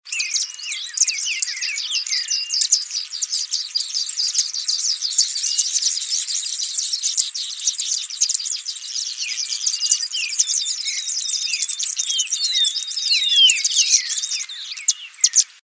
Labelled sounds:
Grassland Yellow Finch (Sicalis luteola)
- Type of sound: call
- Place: Hacienda Limon, Lucma, Celendin, Peru
- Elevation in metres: 2300
- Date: 2010-12-20